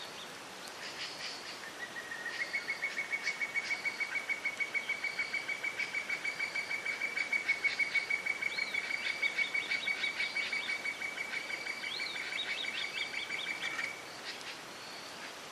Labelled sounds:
Great Black Hawk (Buteogallus urubitinga)
- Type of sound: song
- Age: adult
- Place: Santa Rita do Novo Destino, Goiás, Chácara Jayrson, Brazil
- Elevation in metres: 500
- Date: 2023-03-30 6:37
- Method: in the hand